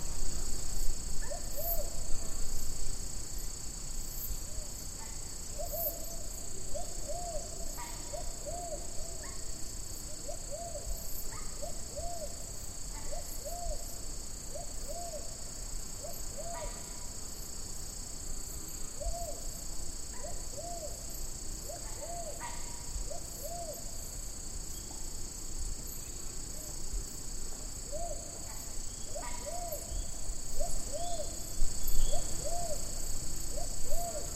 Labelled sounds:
Great Cuckoo-Dove (Reinwardtoena reinwardti)
- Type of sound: song
- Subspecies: reinwardti
- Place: Jalan Logging Besar, East Morotai, Morotai Island, North Maluku, Indonesia
- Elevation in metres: 820
- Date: 2014-07-06 13:02